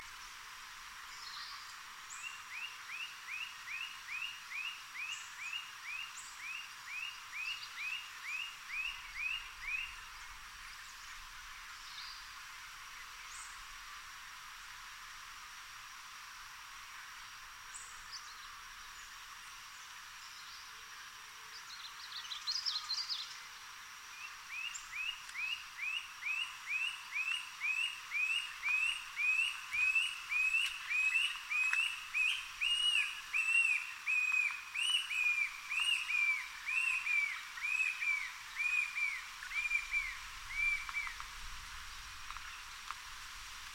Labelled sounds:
Black-breasted Puffbird (Notharchus pectoralis)
- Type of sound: song
- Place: Barro Colorado Island, Colón, Panama
- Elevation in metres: 100
- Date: 2015-03-12 07:00
- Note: Two song types; an incomplete 'warm-up' and then the full call. Recorded in old-growth forest habitat